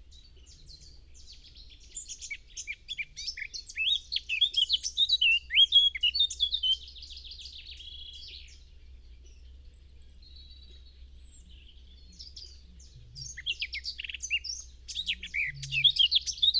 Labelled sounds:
Eurasian Blackcap (Sylvia atricapilla)
- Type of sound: song